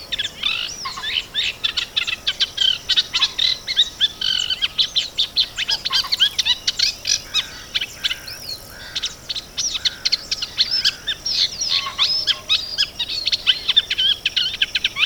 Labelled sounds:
Eurasian Reed Warbler (Acrocephalus scirpaceus)
- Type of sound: song